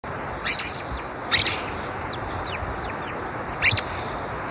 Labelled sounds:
Cliff Parakeet (Myiopsitta luchsi)
- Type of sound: flight call
- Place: Chuquisaca: rocky canyon between Tarabuco and Zudañez, Bolivia
- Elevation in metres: 2730
- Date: 1997-10-24 17:40
- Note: A small flock flying to roost. Ref: NK CLXVIIA 691-693